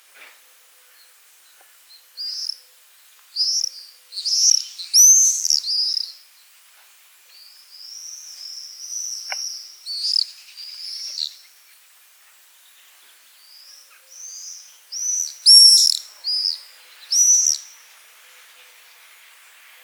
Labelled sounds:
Common Swift (Apus apus)
- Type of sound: flight call
- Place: Hyères, Var, Provence-Alpes-Côte d'Azur, France
- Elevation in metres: 60
- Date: 2017-06-21 07:00